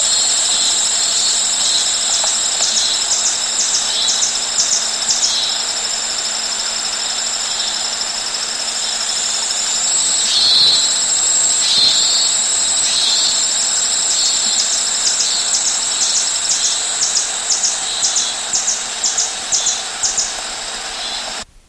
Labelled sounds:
Temminck's Sunbird (Aethopyga temminckii)
- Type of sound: song
- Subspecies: temminckii
- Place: Sabah; Mt. Kinabalu National Park, Malaysia
- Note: Previously published on AVoCet as AV4795. Certainty: 100%. ID determined by: not specifically indicated; recordist normally sees birds recorded and indicates if any question [Ed.: very like XC 35774]. GPS: estimate from Google Earth. narration sounds fast; distorted. Recorded during Jul 1989